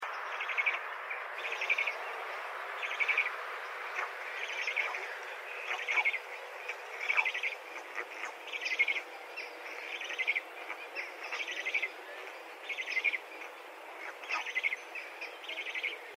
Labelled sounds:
Northern Bald Ibis (Geronticus eremita)
- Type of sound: begging call, call
- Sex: male
- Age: juvenile
- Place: secreto, Spain
- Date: 2015-08-08
- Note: Grabación realizada por mi amiga Chus Fernández quien se encontraba con su moto bajo un poste de conducción eléctrica donde se posaron el joven que realiza las llamadas de petición junto un adulto que se siente un poco molesto por su acoso y emite algunnos sonidos no demasiado audibles. Estos pájaros están criados en libertad y forman parte de un programa de reintroducción que se está realizando en mi país. Ya hay parejas establecidas que se reproducen regularmente. No obstante como son aves reintroducidas que han tenido mucho trato con el ser humano son bastante dóciles y se dejan acercar lo que ha favorecido que mi amiga las haya podido grabar. El sonido ha sido extraído de un vídeo hecho por ella y luego filtrado por mi amigo Jesús López